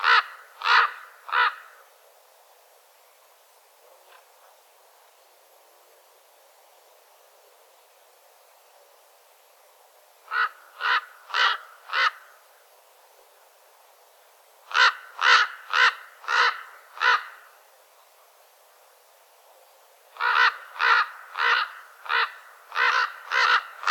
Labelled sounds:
Northern Raven (Corvus corax)
- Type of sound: call